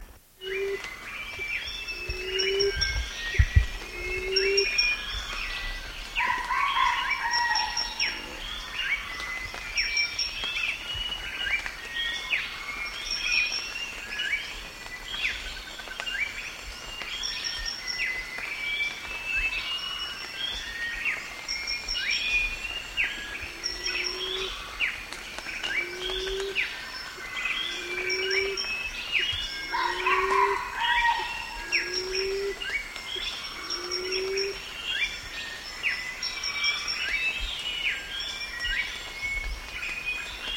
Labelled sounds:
Common Emerald Dove (Chalcophaps indica)
- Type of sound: song
- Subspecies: indica
- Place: Sumatra; Way Kambas, Indonesia
- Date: 2000-03-13
- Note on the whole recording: Previously published on AVoCet as AV4956. Certainty: 100%. ID determined by: not seen; familiar. GPS: GeoHack